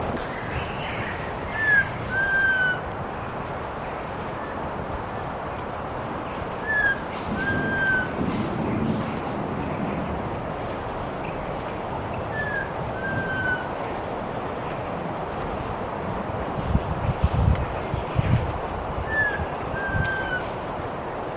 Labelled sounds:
Mangrove Robin (Peneothello pulverulenta)
- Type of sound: song
- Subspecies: pulverulenta
- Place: Ajkwa Eastuary, Freeport, Papua, Indonesia
- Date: 2002-04-20 12:05